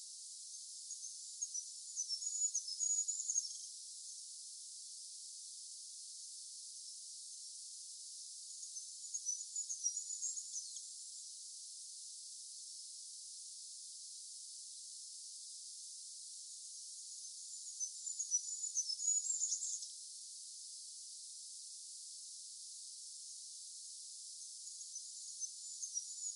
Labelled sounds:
Goldcrest (Regulus regulus)
- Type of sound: song